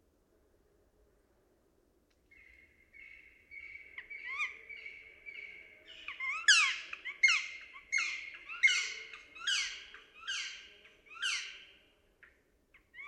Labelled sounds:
Black Woodpecker (Dryocopus martius)
- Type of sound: call